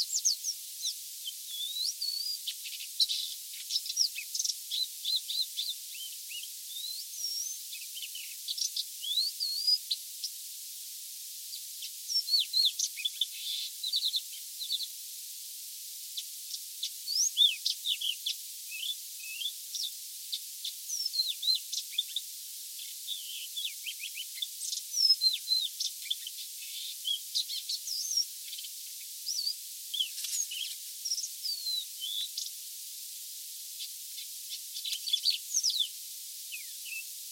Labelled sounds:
Sabota Lark (Calendulauda sabota)
- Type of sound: song